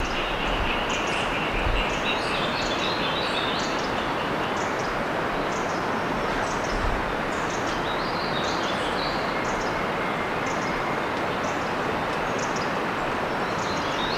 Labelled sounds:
Lesser Violetear (Colibri cyanotus)
- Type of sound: song
- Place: Norte de Santander, La Playa, PNN Los Estoraques, Sector Piritama. Bosque de Roble con Bosque Alto andino, Colombia
- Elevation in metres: 1650
- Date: 2005-06-26